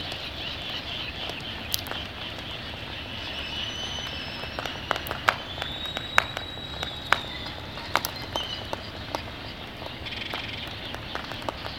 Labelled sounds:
Laysan Albatross (Phoebastria immutabilis)